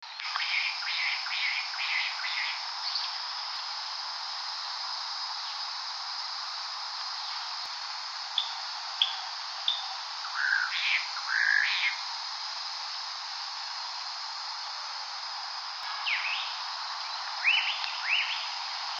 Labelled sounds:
Retz's Helmetshrike (Prionops retzii)
- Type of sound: call
- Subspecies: graculinus
- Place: Kibwezi Forest, Makueni County, Kenya
- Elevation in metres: 900
- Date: 2017-04-02 08:40